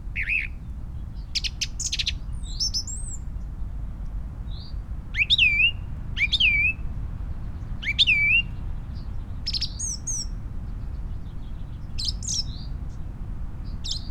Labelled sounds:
Song Thrush (Turdus philomelos)
- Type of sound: song